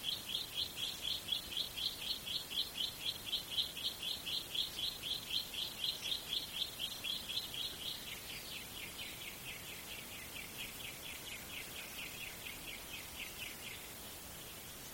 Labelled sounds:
Grey-breasted Spiderhunter (Arachnothera modesta)